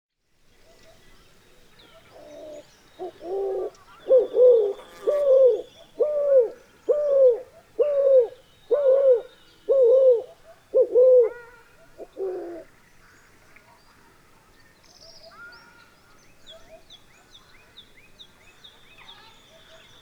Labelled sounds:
Yellow-eyed Pigeon (Columba eversmanni)
- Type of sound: song, wing noise
- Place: Araltobe area Turanga woodland, Balkhash District, Almaty Province, Kazakhstan
- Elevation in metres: 360
- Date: 2023-05-20 09:30